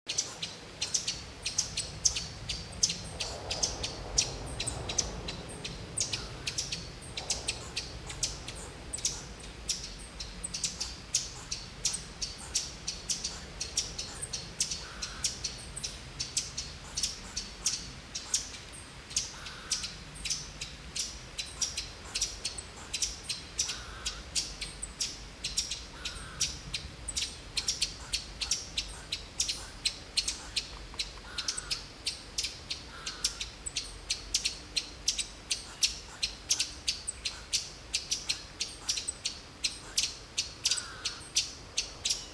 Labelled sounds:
Ovenbird (Seiurus aurocapilla)
- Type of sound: call
- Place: Wildflower Loop, Beaver Brook Association, Hollis, Hillsborough County, New Hampshire, United States
- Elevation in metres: 110
- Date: 2018-06-08 15:00
- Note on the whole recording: Two individuals interacting with each other, flitting between tree branches in the rain. They performed this call continuously for several minutes and eventually ended up on the same branch facing each other making this call, crowns slightly raised